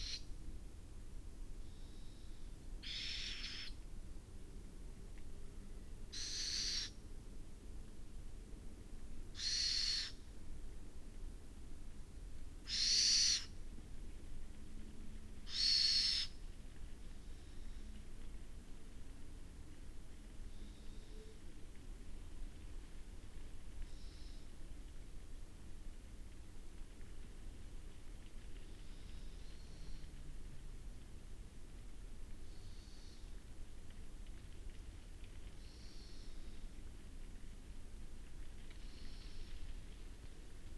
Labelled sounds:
Little Owl (Athene noctua)
- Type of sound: call